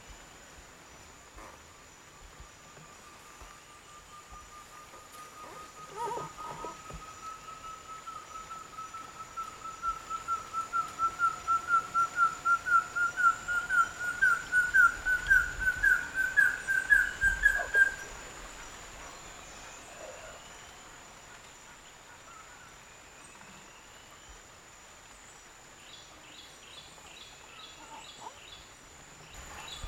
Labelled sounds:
Moustached Hawk-Cuckoo (Hierococcyx vagans)
- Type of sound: song
- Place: Menanggol tributary, Lower Kinabatangan River, Sabah, Borneo, Malaysia
- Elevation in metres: 20
- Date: 2018-02-21 09:00